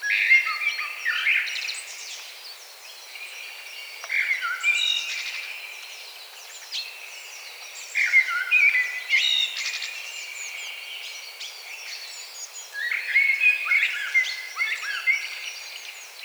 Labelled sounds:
Common Blackbird (Turdus merula)
- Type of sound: song